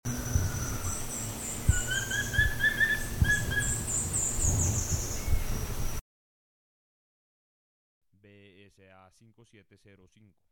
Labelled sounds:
Wing-barred Piprites (Piprites chloris)
- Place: PNN Chiribiquete, cunaré- Amú, Colombia
- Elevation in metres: 350
- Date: 2001-01-02